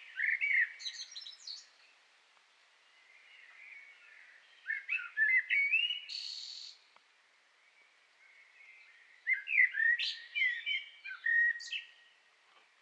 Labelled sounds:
Common Blackbird (Turdus merula)
- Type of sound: song